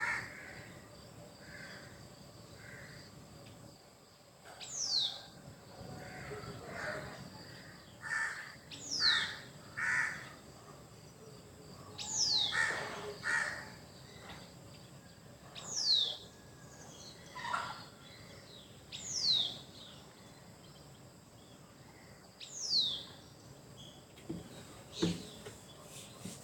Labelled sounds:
White-browed Wagtail (Motacilla maderaspatensis)
- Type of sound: call
- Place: Sungrace Residency (near Navelim), South Goa, Goa, India
- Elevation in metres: 1
- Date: 2018-03-26 07:00
- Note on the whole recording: Bird seen clearly on neighbouring rooftop at edge of village overlooking paddy field / wetland. Recording not modified